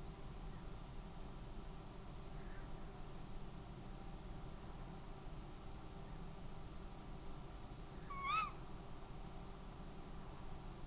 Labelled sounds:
Tawny Owl (Strix aluco)